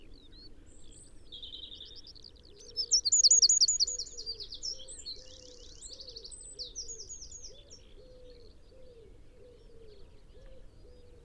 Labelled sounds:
Eurasian Wren (Troglodytes troglodytes)
- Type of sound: song
- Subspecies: troglodytes
- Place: Ryedale District (near Helperthorpe), North Yorkshire, England, United Kingdom
- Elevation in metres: 80
- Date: 2022-03-19 08:00